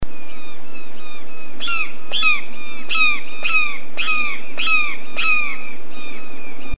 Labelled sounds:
Brown Jay (Psilorhinus morio)
- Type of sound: alarm call, flight call
- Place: Heredia Province, Costa Rica
- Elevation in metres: 1200
- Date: 2014-03-18 07:30